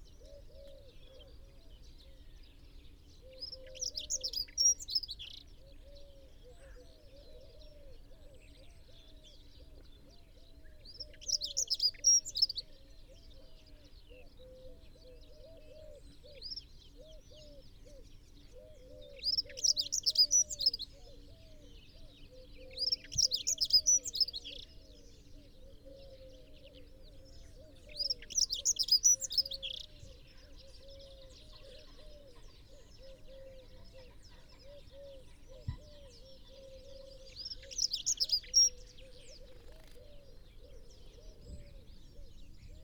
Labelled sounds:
Dunnock (Prunella modularis)
- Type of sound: song